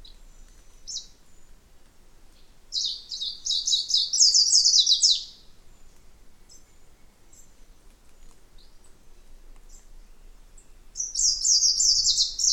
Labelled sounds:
Greenish Warbler (Phylloscopus trochiloides)
- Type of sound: song